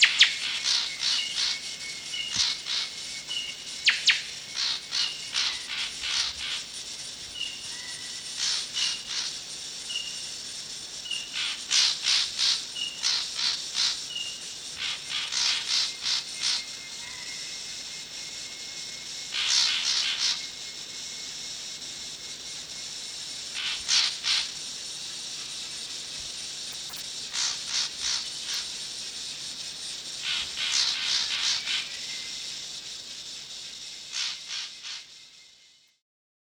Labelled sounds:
Maroon-breasted Philentoma (Philentoma velata)
- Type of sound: call